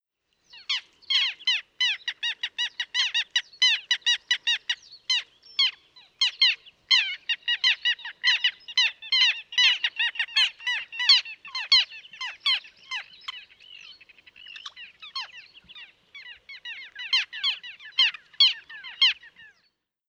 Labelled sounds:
Little Gull (Hydrocoloeus minutus)
- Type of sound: call
- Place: Sjulsmyran, Robertsfors Municipality, Västerbottens län, Sweden
- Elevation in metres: 70
- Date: 2021-05-30 07:00